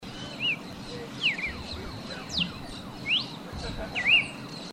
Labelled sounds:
Red-crested Cardinal (Paroaria coronata)
- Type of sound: song
- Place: Ibirapuera Park, São Paulo city, São Paulo State, Brazil
- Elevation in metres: 750
- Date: 2010-10-27 11:00
- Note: paired with Paroaria dominicana, both arising from release